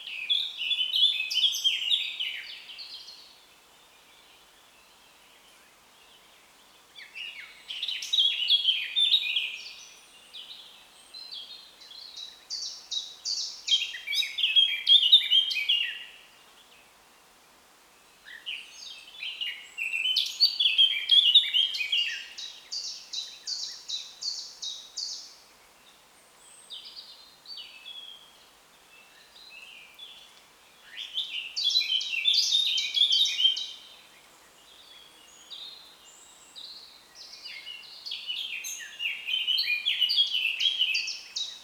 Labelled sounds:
Eurasian Blackcap (Sylvia atricapilla)
- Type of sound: song